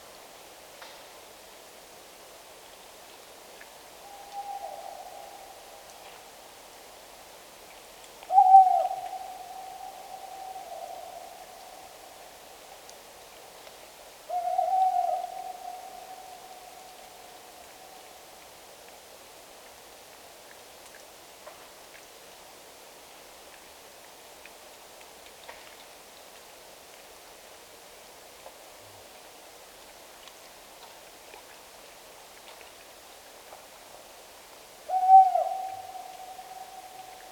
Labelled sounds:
Tawny Owl (Strix aluco)
- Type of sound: song